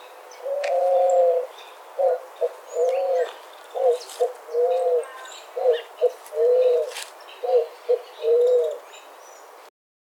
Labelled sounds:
Spot-winged Pigeon (Patagioenas maculosa)
- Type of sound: song
- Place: Ubajay, Colón Department, Entre Ríos Province, Argentina
- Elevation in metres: 40
- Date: 2023-07-20 09:30